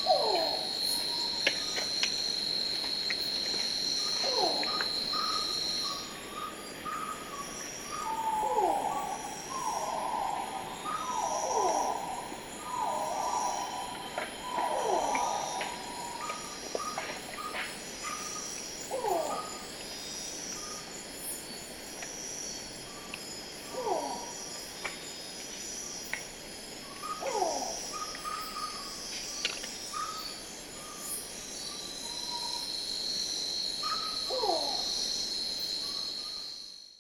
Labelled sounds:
Barred Eagle-Owl (Bubo sumatranus)
- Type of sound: call